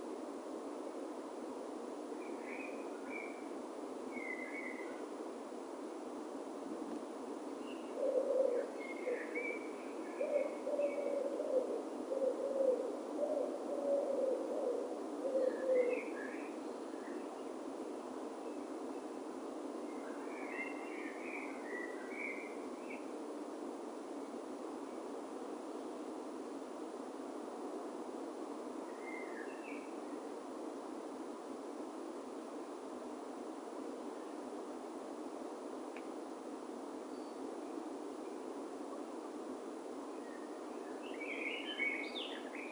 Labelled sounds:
Common Wood Pigeon (Columba palumbus)
- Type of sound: song